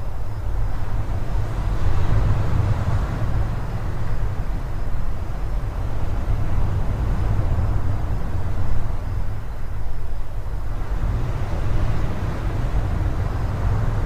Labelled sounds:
White-rumped Swift (Apus caffer)